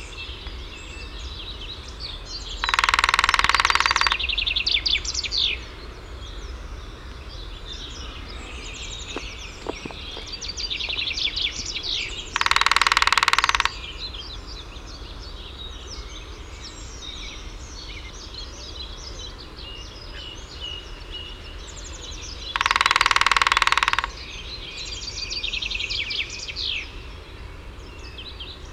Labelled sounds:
Lesser Spotted Woodpecker (Dryobates minor)
- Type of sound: drumming